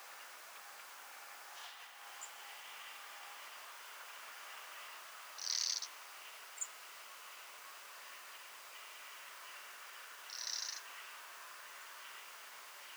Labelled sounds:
Mistle Thrush (Turdus viscivorus)
- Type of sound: nocturnal flight call
- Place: Plaça Vila VNG - Catalunya, Spain
- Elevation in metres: 20
- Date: 2023-11-06 02:25